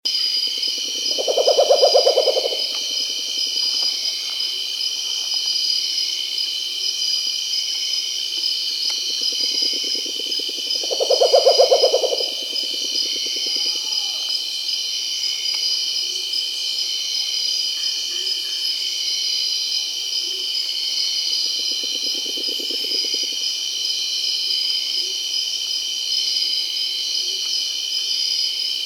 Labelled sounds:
Band-bellied Owl (Pulsatrix melanota)
- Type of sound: duet, song
- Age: juvenile
- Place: Tunnel in Cordillera Escalera, San Martin, Peru
- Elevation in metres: 1100
- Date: 2005-07-26 18:50
- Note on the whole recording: Response to playback from a pair (seen well) and a third bird, presumably a begging juvenile (not seen) screeching. Photos taken of pair by George Nixon. Pair was sitting about 1m apart. Lower-pitched-voiced bird (male?) bowed while singing. Responding to Ted Parker recording on Cornell CDs by Schulenberg. Upper tropical forest with tree ferns near ridge crest (at tunnel) on road from Tarapoto to Yurimaguas